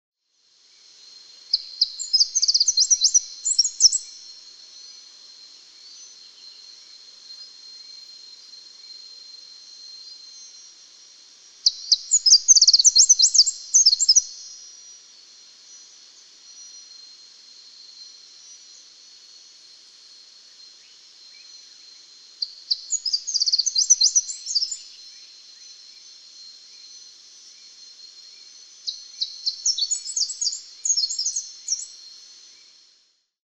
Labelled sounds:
Purple-banded Sunbird (Cinnyris bifasciatus)
- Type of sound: song
- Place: Kasanka National Park, Northern Province, Zambia
- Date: 2016-09-22 09:00